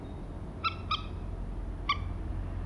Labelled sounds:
Common Moorhen (Gallinula chloropus)
- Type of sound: flight call
- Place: Châlons-en-Champagne, Marne, Grand Est, France
- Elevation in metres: 80
- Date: 2019-04-02 01:30